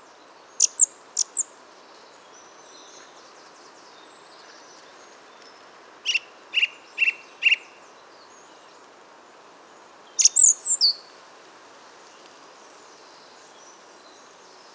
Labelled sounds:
Song Thrush (Turdus philomelos)
- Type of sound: song